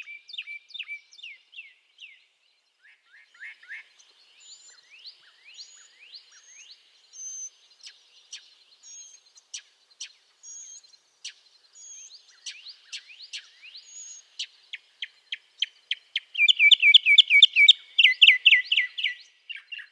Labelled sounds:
Northern Mockingbird (Mimus polyglottos)